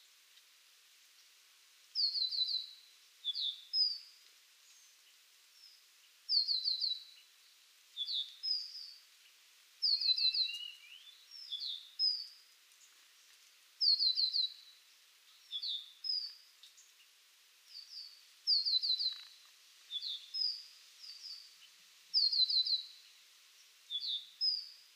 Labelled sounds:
West Mexican Euphonia (Euphonia godmani)
- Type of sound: call